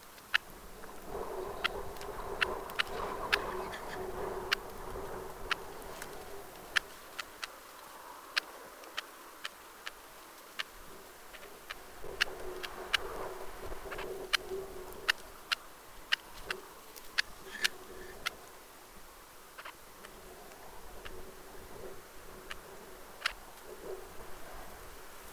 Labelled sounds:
Grey Partridge (Perdix perdix)
- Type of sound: call